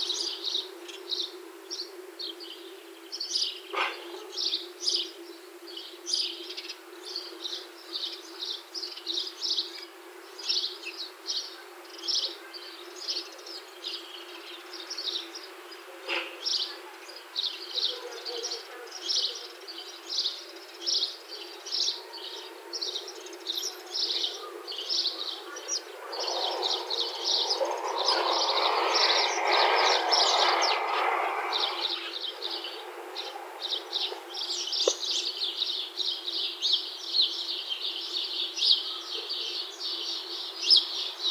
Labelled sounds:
House Sparrow (Passer domesticus)